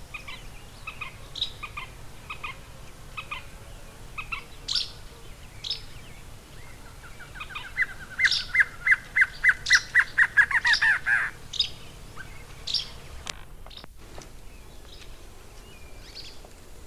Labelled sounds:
Silvery-cheeked Antshrike (Sakesphorus cristatus)